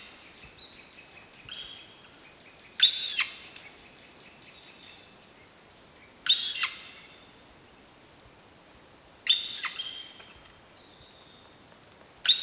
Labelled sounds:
Black Woodpecker (Dryocopus martius)